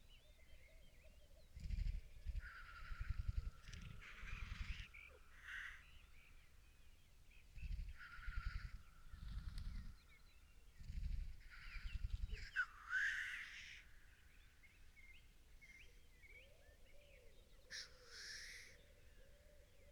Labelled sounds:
Black Grouse (Lyrurus tetrix)